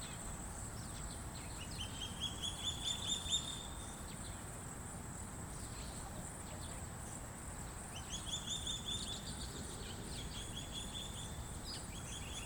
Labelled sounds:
Gabar Goshawk (Micronisus gabar)
- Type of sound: call